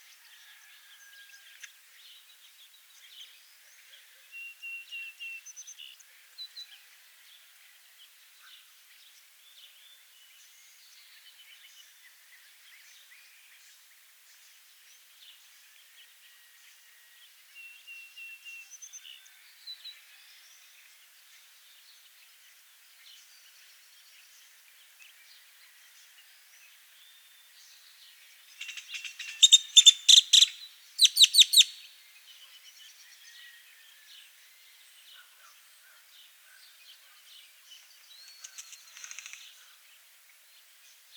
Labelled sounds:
Great-tailed Grackle (Quiscalus mexicanus)
- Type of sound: song